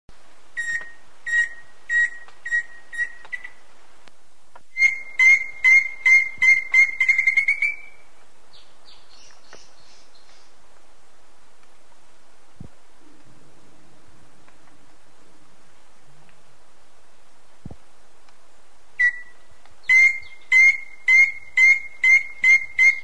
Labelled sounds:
Chestnut-naped Antpitta (Grallaria nuchalis)
- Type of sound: duet, song
- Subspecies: nuchalis
- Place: Hito Jesus, Cordillera del Condor, Cajamarca, Peru
- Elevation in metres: 2200
- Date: 2006-11-28
- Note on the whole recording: score for song. silent part represents at least 30s without vocalisation. start of alarm missed